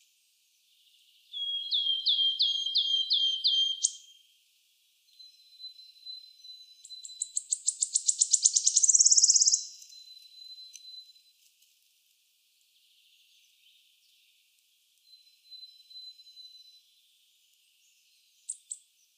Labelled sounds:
Wood Warbler (Phylloscopus sibilatrix)